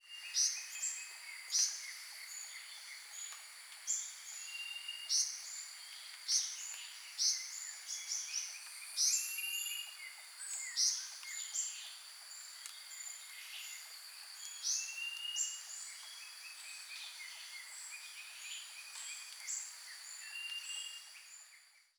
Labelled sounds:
Scarlet-breasted Flowerpecker (Prionochilus thoracicus)
- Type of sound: call
- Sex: male
- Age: adult
- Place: San Kala Khiri national park, Thailand
- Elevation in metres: 100
- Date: 2023-05-21 07:00